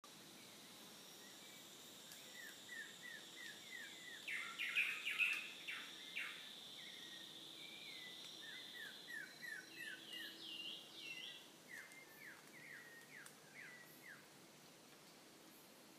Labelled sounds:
White-bearded Antshrike (Biatas nigropectus)
- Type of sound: song
- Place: Piedade, São Paulo, Brazil
- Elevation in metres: 950
- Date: 2016-06-01 08:30